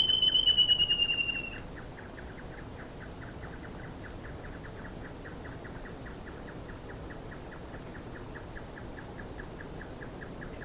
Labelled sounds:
Slaty-crowned Antpitta (Grallaricula nana)